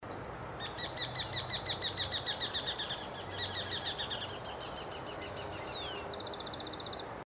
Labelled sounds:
Silvery-throated Spinetail (Synallaxis subpudica)
- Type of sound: song
- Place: Humedal de Cordoba, Bogota, Cundinamarca, Colombia
- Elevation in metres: 2600
- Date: 2007-08-10 10:15